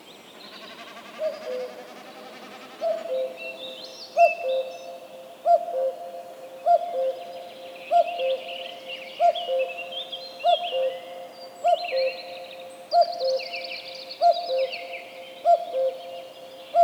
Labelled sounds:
Common Cuckoo (Cuculus canorus)
- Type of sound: song
- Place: Gmina Wyry (near Tychy), Powiat mikołowski, śląskie, Poland
- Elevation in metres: 260
- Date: 2021-05-14 20:17
- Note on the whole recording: The same bird as XC648456. Mixed forest, ME 66, Tascam DR-100 MK III